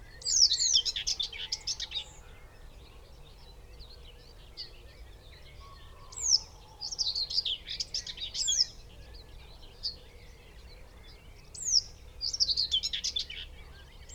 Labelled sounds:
Western Yellow Wagtail (Motacilla flava)